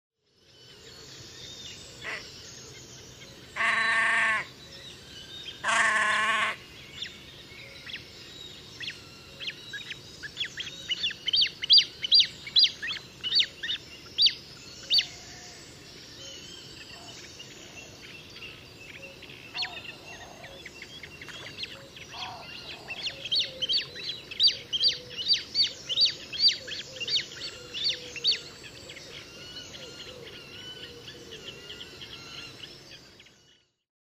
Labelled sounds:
Great Crested Grebe (Podiceps cristatus)
- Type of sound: call
- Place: Moerbeke, Oost-Vlaanderen, Belgium
- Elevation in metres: 10
- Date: 2021-06-09 09:00
- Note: Calls of a medium-sized pullus and an adult calling once in a while to keep the young close-by. Both parents each had one young to feed